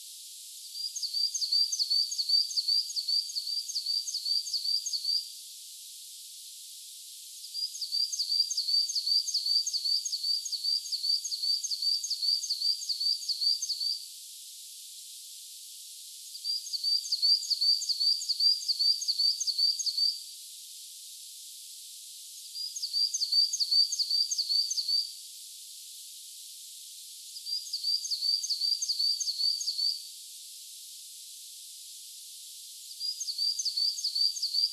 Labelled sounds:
Coal Tit (Periparus ater)
- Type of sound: song